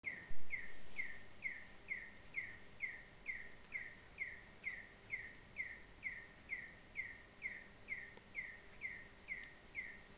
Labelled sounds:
Bar-backed Partridge (Arborophila brunneopectus)
- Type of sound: call
- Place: Chongzuo, Guangxi, China
- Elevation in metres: 240
- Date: 2023-02-25 10:51